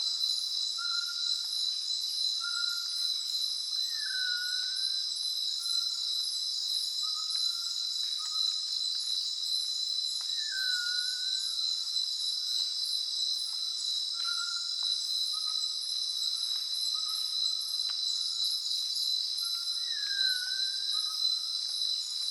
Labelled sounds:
Blyth's Frogmouth (Batrachostomus affinis)
- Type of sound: call